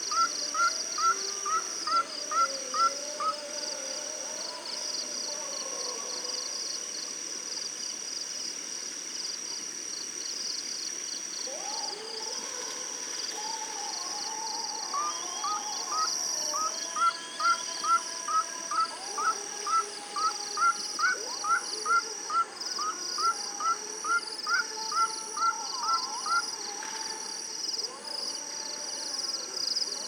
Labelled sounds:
Pale-vented Bush-hen (Amaurornis moluccana)
- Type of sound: call